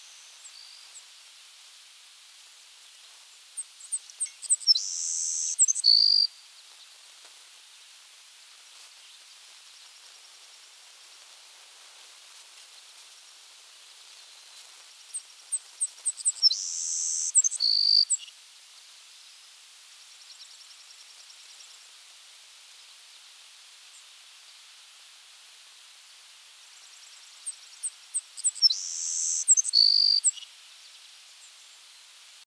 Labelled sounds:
Savannah Sparrow (Passerculus sandwichensis)
- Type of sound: song